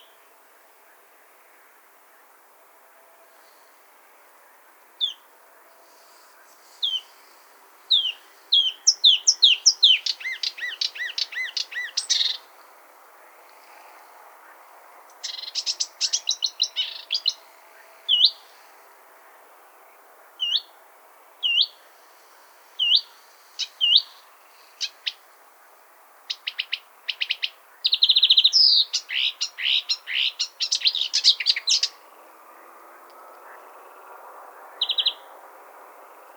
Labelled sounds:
Marsh Warbler (Acrocephalus palustris)